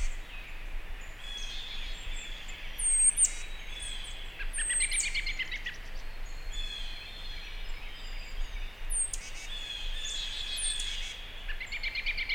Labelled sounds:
Tufted Titmouse (Baeolophus bicolor)